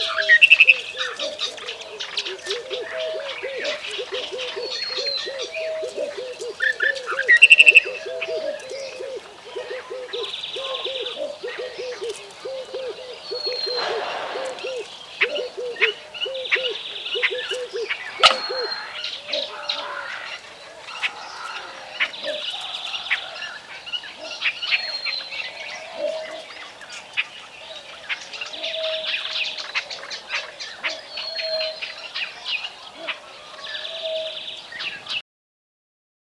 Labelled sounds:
Namaqua Dove (Oena capensis)
- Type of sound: call